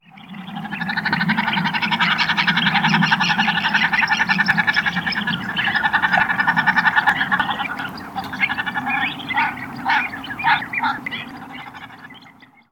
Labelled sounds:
Common Shelduck (Tadorna tadorna)
- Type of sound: call, duet
- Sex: female, male
- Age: adult
- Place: Pla de Mallorca (near Can Picafort), Illes Balears, Illes Balears, Spain
- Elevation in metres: 10
- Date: 2024-04-07 11:00